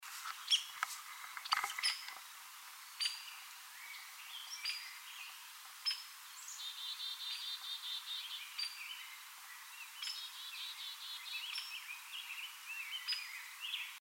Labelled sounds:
Hairy Woodpecker (Leuconotopicus villosus)
- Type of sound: call
- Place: Cranberry Lake Park, Oakland County, Michigan, United States
- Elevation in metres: 300
- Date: 2016-05-16 18:00